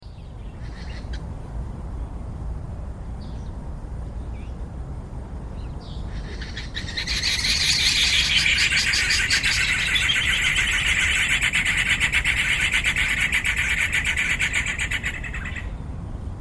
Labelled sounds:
Brown Babbler (Turdoides plebejus)
- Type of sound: call
- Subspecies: platycirca
- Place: Forêt de Bängr-Weoogo, Ouagadougou, Burkina Faso
- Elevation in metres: 280
- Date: 2011-05-21 18:20